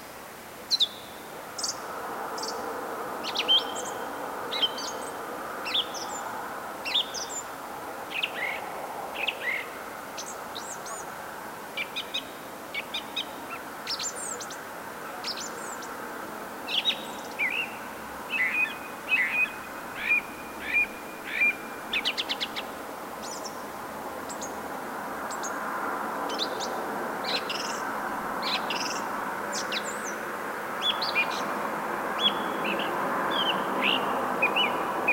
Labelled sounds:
Song Thrush (Turdus philomelos)